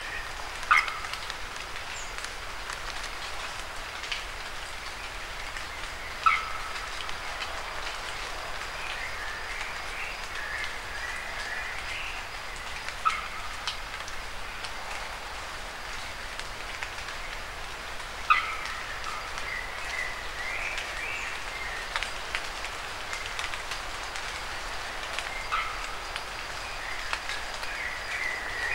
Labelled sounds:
Bearded Bellbird (Procnias averano)
- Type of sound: song
- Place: Chapada de Araripe, Ceará, Brazil
- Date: 2004-01-29 07:00
- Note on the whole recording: ID certainty 100%. (Archiv. tape 304 side A track 8 seq. B)